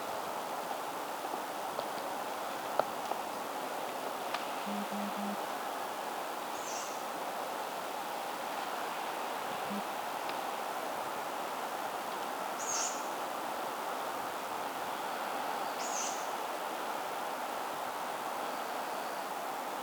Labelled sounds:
Tawny Owl (Strix aluco)
- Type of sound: begging call